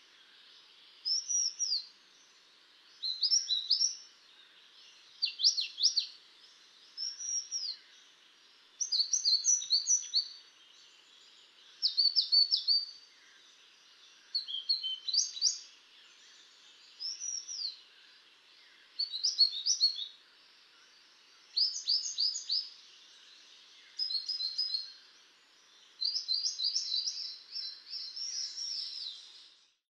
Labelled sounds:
Yellow-throated Woodland Warbler (Phylloscopus ruficapilla)
- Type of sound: song